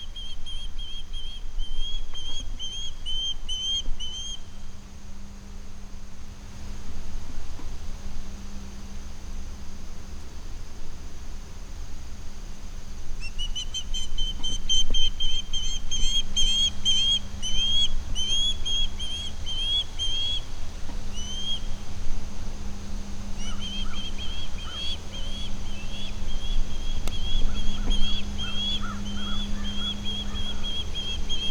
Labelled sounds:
Western Osprey (Pandion haliaetus)
- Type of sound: call